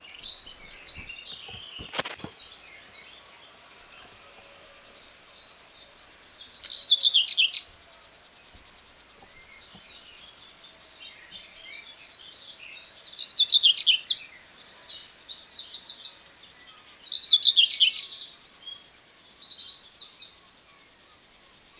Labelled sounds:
River Warbler (Locustella fluviatilis)
- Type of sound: song
- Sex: male
- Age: adult
- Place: Hadsund, Mariagerfjord Municipality, North Denmark Region, Denmark
- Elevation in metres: 0
- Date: 2020-06-12 17:27